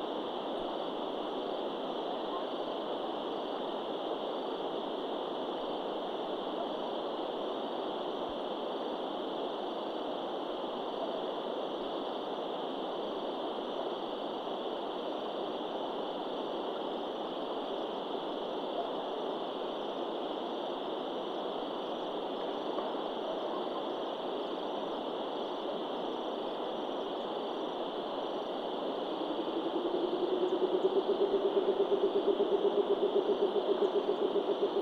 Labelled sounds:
Usambara Eagle-Owl (Bubo vosseleri)
- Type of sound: song